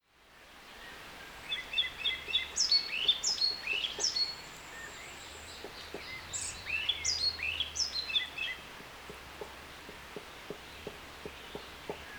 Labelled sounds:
Atlas Pied Flycatcher (Ficedula speculigera)
- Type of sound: call, song
- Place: Ain Draham, Jendouba, Tunisia
- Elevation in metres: 650
- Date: 2015-05-13 13:00